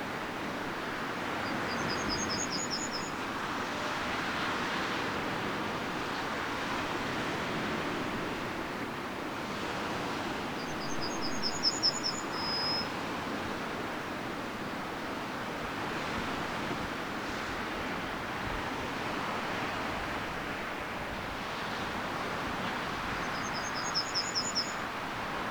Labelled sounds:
Yellowhammer (Emberiza citrinella)
- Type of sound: song